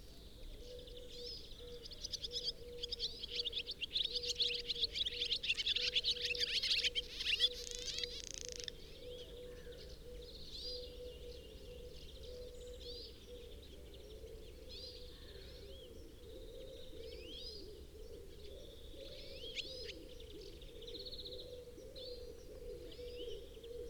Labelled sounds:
Barn Swallow (Hirundo rustica)